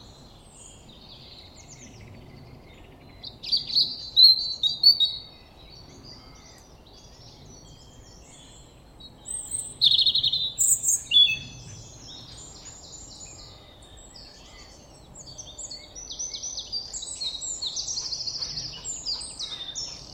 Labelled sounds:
European Robin (Erithacus rubecula)
- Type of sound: song